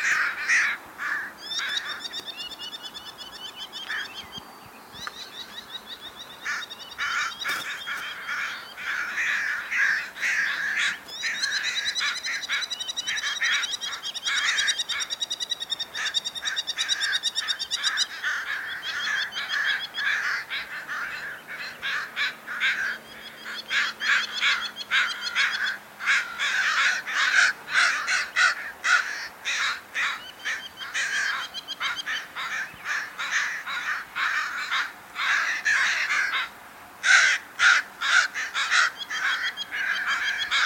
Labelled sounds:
Merlin (Falco columbarius)
- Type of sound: alarm call